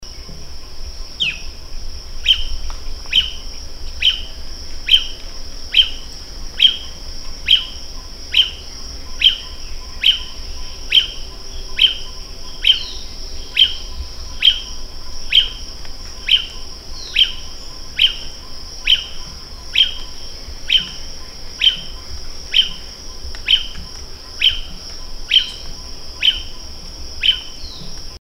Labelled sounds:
Thick-billed Honeyguide (Indicator conirostris)
- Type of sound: song
- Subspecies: conirostris
- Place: Mount Cameroon, Cameroon
- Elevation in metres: 1100
- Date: 2012-03-27
- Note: One possibly two birds seen here in open canopy of a 30-40 foot tree next to the trail